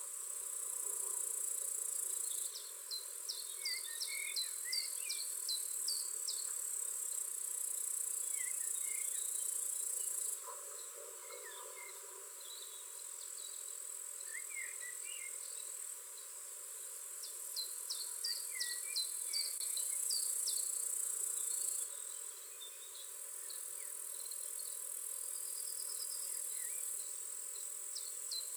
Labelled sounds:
Common Chiffchaff (Phylloscopus collybita)